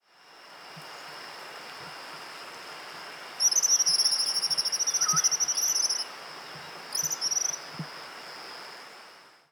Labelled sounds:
Tropical Kingbird (Tyrannus melancholicus)
- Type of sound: song
- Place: Tiraque, Cochabamba, Bolivia
- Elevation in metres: 300
- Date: 2015-09-07 11:30